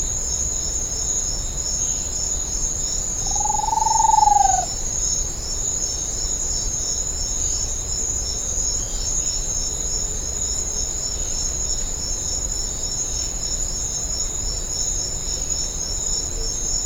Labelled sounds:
Choco Screech Owl (Megascops centralis)
- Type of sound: song